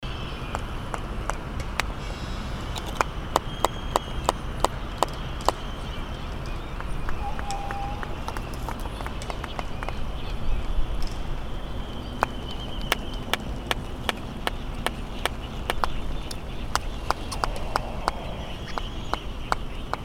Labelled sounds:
Laysan Albatross (Phoebastria immutabilis)
- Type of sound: begging call, call, song
- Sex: female, male
- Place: Sand Island Midway Atoll, United States
- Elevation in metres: 10
- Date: 2012-03-13 04:30
- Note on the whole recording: Laysan albatross colony ... two birds dancing ... very quiet ... relatively ... and close ... eh eh eh call ... open mic